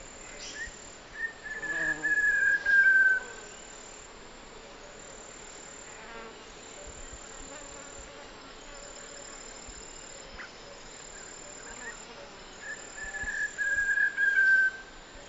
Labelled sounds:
Red-tailed Bristlebill (Bleda syndactylus)
- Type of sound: song
- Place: Bughendera, Bundibugyo, Western Region, Uganda
- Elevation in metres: 700
- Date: 2018-07-23 00:00